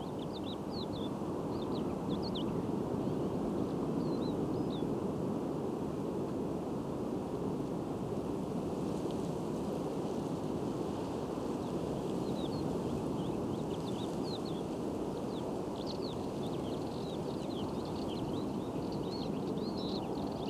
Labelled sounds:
Crested Lark (Galerida cristata)